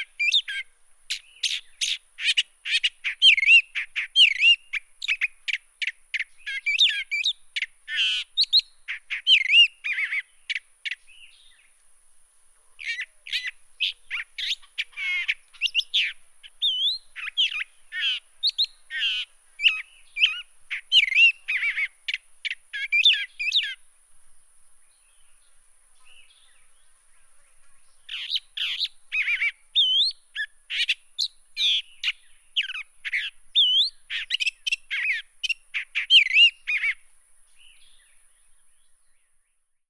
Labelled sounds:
Long-billed Thrasher (Toxostoma longirostre)
- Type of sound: song